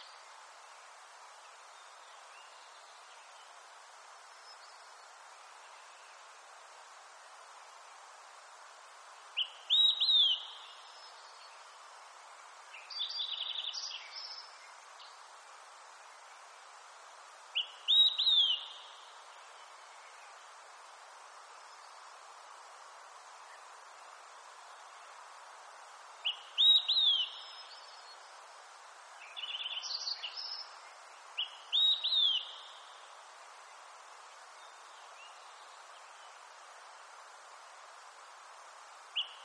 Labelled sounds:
Olive-sided Flycatcher (Contopus cooperi)
- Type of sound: song